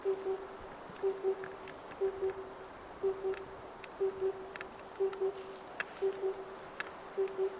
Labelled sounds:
Oriental Cuckoo (Cuculus optatus)
- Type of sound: song
- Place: Erdene, Töv, Mongolia
- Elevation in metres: 1600
- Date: 2017-05-31 08:00